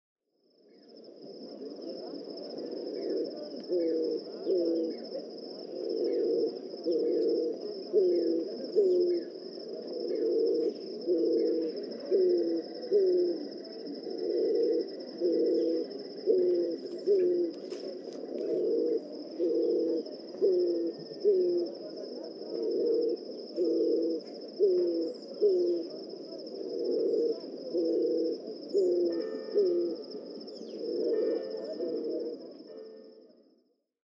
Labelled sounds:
Dusky Turtle Dove (Streptopelia lugens)
- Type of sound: song
- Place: Debre Libanos Monastery, Ethiopia
- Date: 2015-11-30 16:30